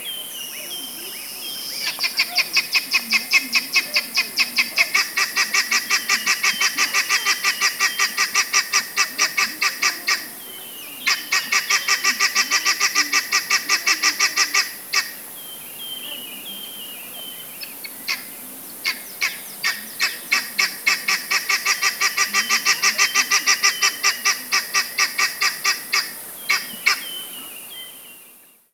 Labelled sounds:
Helmeted Guineafowl (Numida meleagris)
- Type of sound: call